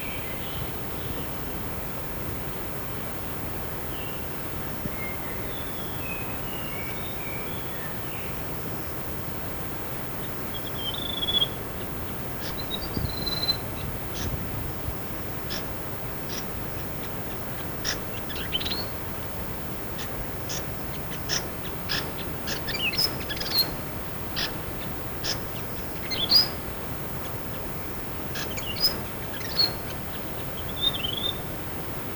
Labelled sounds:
Mountain Tailorbird (Phyllergates cucullatus)
- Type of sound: song